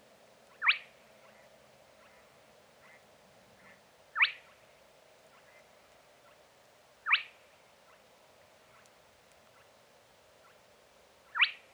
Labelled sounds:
Spotted Crake (Porzana porzana)
- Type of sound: song